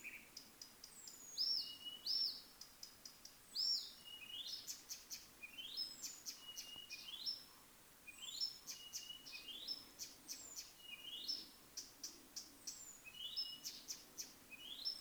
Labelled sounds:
Blyth's Reed Warbler (Acrocephalus dumetorum)
- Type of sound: song